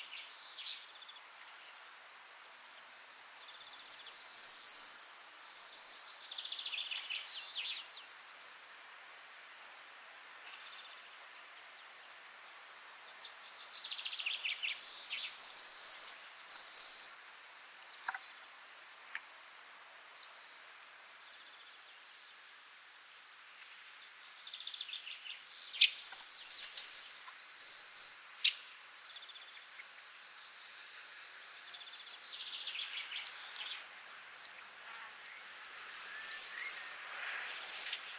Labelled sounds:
Yellowhammer (Emberiza citrinella)
- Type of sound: song